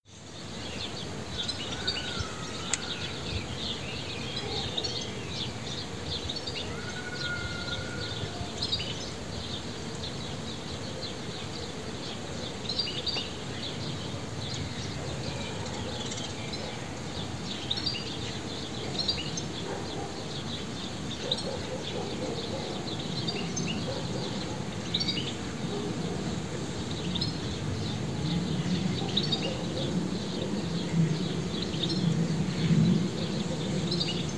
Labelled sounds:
European Goldfinch (Carduelis carduelis)
- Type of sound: call
- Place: Soto del Real, Spain
- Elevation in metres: 950
- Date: 2020-03-18 15:57